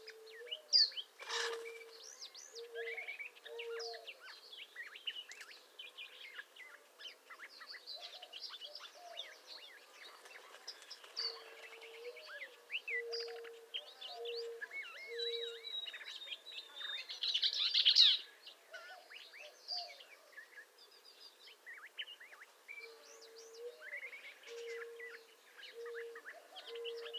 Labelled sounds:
Curve-billed Thrasher (Toxostoma curvirostre)